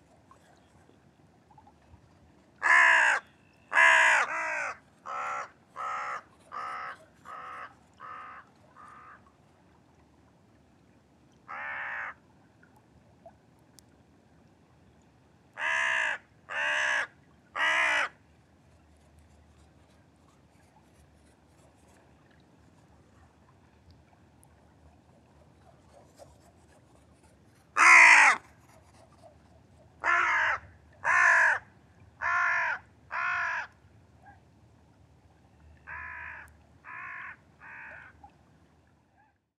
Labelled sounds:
Hooded Crow (Corvus cornix)